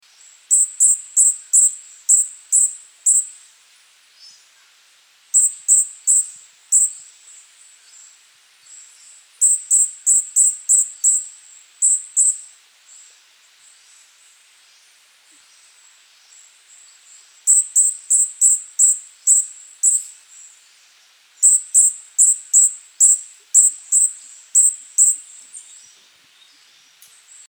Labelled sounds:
Blue-throated Sapphire (Chlorestes eliciae)
- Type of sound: call?
- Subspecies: earina
- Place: Coiba Island, Panama
- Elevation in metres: 10
- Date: 2016-12-24